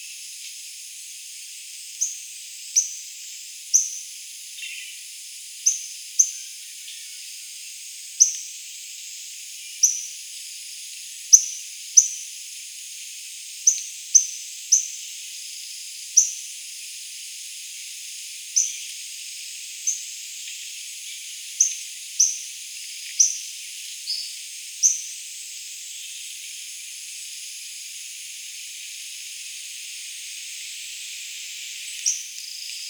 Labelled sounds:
Andaman Bulbul (Brachypodius fuscoflavescens)
- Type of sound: call
- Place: Chidiya Tapu, north end, South Andaman, India
- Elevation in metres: 37
- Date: 2022-03-13 10:40